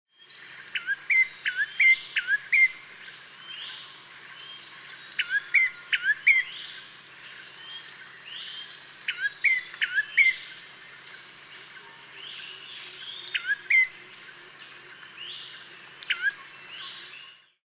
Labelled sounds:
Rufous-tailed Tailorbird (Orthotomus sericeus)
- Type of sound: song
- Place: Kawag Danum, Sabah, Borneo, Malaysia
- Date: 2017-02-16 06:30